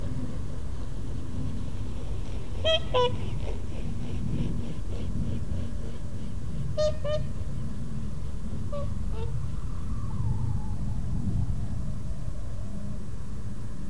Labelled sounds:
Whooper Swan (Cygnus cygnus)
- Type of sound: flight call, nocturnal flight call
- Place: Great Britain (near Hunmanby), North Yorkshire, England, United Kingdom
- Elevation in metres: 60
- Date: 2021-10-31 22:24
- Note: Also domestic chicken at the end of the recording